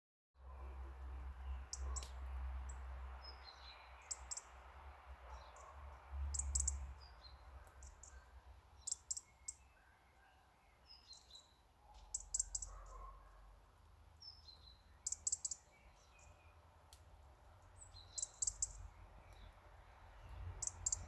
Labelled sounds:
European Robin (Erithacus rubecula)
- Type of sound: call
- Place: San Giovanni in Fiore, Province of Cosenza, Calabria, Italy
- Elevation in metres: 1200
- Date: 2021-03-19 14:44